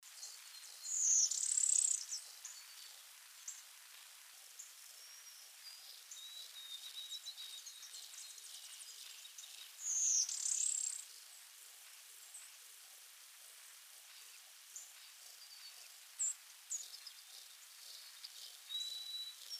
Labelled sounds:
Blue-winged Warbler (Vermivora cyanoptera)
- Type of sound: song
- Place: Elsen's Hill, DuPage County, Illinois, United States
- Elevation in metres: 240
- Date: 2016-04-26 07:02